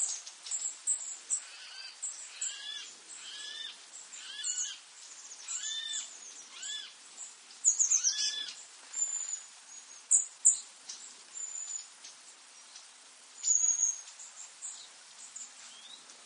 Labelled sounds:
Long-tailed Tit (Aegithalos caudatus)